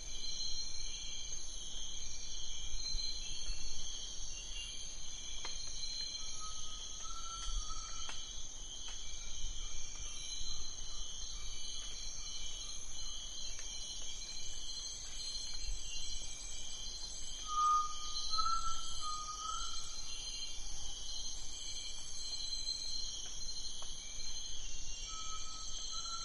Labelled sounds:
Undulated Tinamou (Crypturellus undulatus)
- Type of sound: song